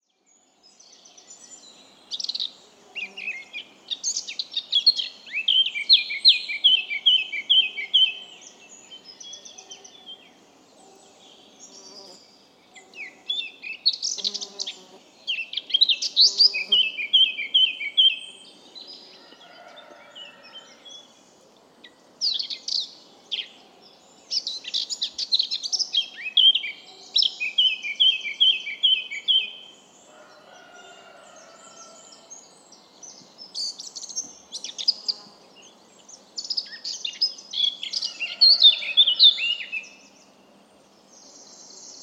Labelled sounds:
Eurasian Blackcap (Sylvia atricapilla)
- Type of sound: song
- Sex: male
- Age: adult
- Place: Enseada de Espiñeiro, Arousa, Pontevedra, Galicia, Spain
- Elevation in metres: 0
- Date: 2023-07-25 09:30
- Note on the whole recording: Probably the same bird than XC858843